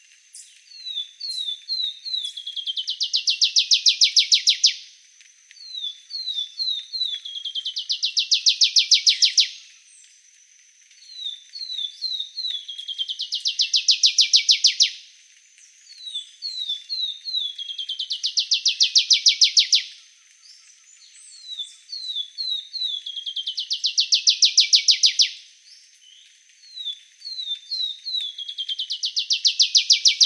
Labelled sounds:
Buff-rumped Warbler (Myiothlypis fulvicauda)
- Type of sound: song
- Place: Reserva Mangaloma, Pichincha, Ecuador
- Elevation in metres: 850
- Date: 2015-03-15 07:30